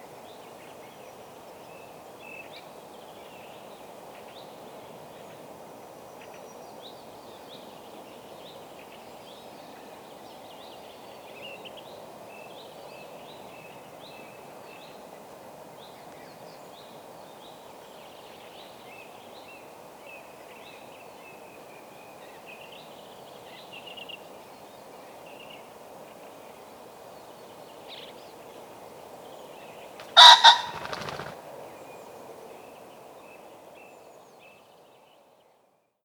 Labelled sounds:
Common Pheasant (Phasianus colchicus)
- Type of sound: song